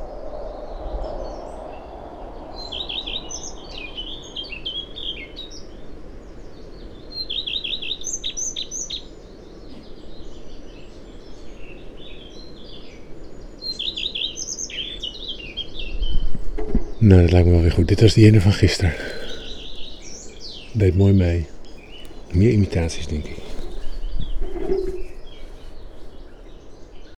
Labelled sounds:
Common Redstart (Phoenicurus phoenicurus)
- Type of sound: song